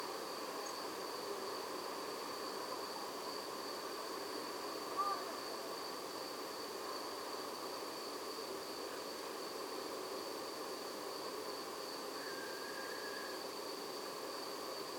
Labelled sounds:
Eurasian Bittern (Botaurus stellaris)
- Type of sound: nocturnal flight call
- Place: Premià de Mar, Spain
- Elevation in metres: 0
- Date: 2022-10-03 03:00